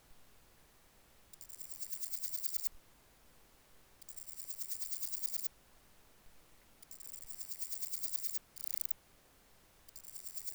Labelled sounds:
Panaitoliko Greek Bush-cricket (Parnassiana panaetolikon)
- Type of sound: calling song